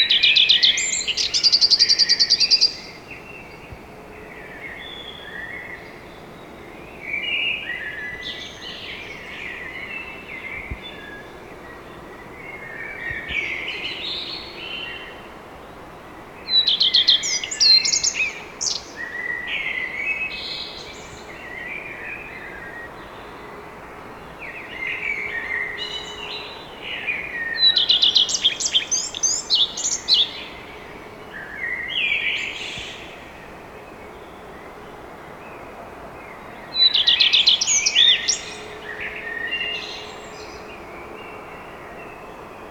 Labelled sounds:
Common Redstart (Phoenicurus phoenicurus)
- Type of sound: song